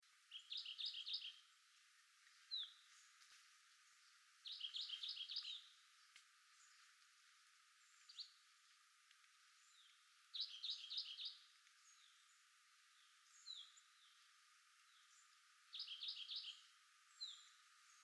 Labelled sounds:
Olive Warbler (Peucedramus taeniatus)
- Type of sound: song
- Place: Cañada de León, Santa Catarina Ixtepeji, Oaxaca, Mexico
- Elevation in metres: 2900
- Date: 2021-12-20 12:00